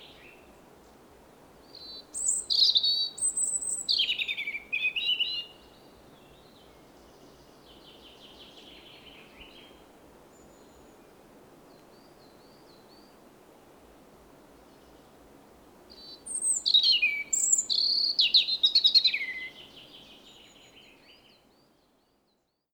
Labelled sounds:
European Robin (Erithacus rubecula)
- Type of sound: song